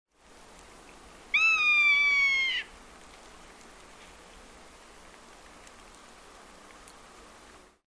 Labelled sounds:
Rough-legged Buzzard (Buteo lagopus)
- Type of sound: call
- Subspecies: sanctijohannis
- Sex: male
- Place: Hillaire Rd, Whatcom, Washington, United States
- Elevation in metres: 0
- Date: 2012-11-25 17:00
- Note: Surprise spontaneous call from an adult male